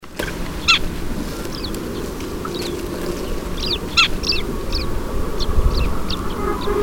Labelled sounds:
Laggar Falcon (Falco jugger)
- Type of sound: call
- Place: Churu, Rajasthan, India
- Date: 2012-11-08 01:00